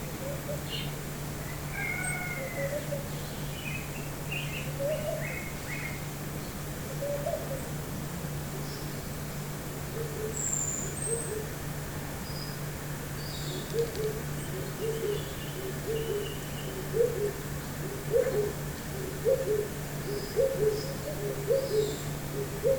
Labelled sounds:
Red-eyed Dove (Streptopelia semitorquata)